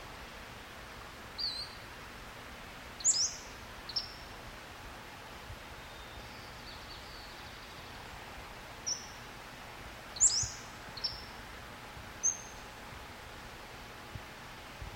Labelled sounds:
Pacific-slope Flycatcher (Empidonax difficilis)
- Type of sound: song
- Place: Coquitlam, Greater Vancouver, British Columbia, Canada
- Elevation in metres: 40
- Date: 2013-06-02 08:07
- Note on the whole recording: Taken along the Hoy Creek Trail. Recording was unmodified. Habitat is riparian and the bird was up in high canopy (10 - 15 m). Weather was warm and sunny with little wind. Some background noise is from stream and surrounding sub-division. The song includes 2 occurrences of the position note at 0:01 and 0:46. The song of the White-crowned Sparrow occurs several times. It sounds like there are 2 separate sparrows. One is more distant with a shorter song starting at a higher frequency (0:15, 0:26, 0:43) and the second is closer with a longer song starting at a lower frequency (0:05, 0:17, 0:29, 0:37, 0:48, 0:58). There is also a mystery bird sound at 0:41